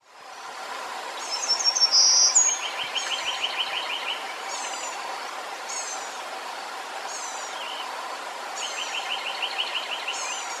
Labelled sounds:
Golden-cheeked Warbler (Setophaga chrysoparia)
- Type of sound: song
- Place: Lost Maples State Natural Area, Texas, United States
- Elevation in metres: 700
- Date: 2016-04-09 16:24